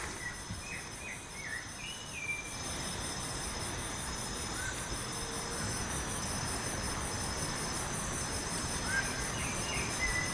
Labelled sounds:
Rufous-bellied Thrush (Turdus rufiventris)
- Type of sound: song
- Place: PP Urugua-i, Misiones, Argentina
- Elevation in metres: 320
- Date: 2018-12-01 19:00